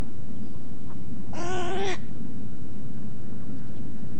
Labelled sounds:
Little Egret (Egretta garzetta)
- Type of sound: flight call
- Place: Carne, Wexford, County Wexford, Ireland
- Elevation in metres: 0
- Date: 2022-08-11 07:00